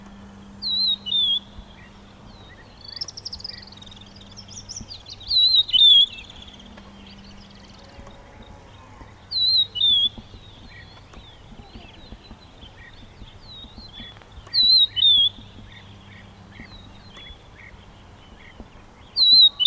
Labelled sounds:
Rufous-naped Lark (Mirafra africana)
- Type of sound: call
- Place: Thornveld near Maselspoort, Bloemfontein, Free State, South Africa
- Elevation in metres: 1300
- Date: 2021-11-13 09:00